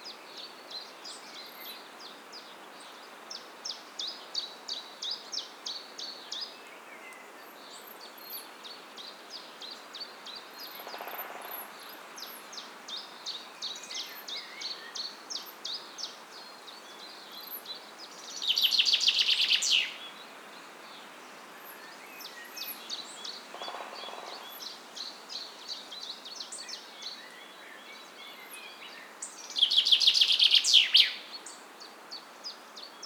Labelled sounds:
Common Chaffinch (Fringilla coelebs)
- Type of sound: song